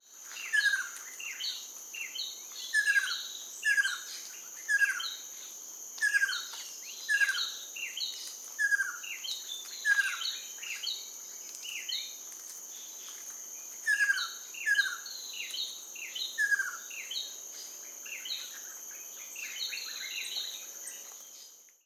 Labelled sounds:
Ruddy Kingfisher (Halcyon coromanda)
- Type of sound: song
- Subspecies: minor
- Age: adult
- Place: Johor Bahru District (near Johor Bahru), Johor, Malaysia
- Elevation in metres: 0
- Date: 2023-02-19 09:00